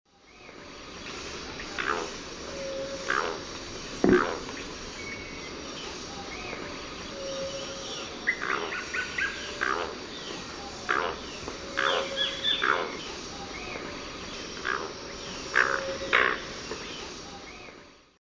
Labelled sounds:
Golden-collared Toucanet (Selenidera reinwardtii)
- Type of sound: song
- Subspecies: reinwardtii
- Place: Sucumbíos: 'Sacha Lodge', n bank Río Napo, Ecuador
- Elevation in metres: 220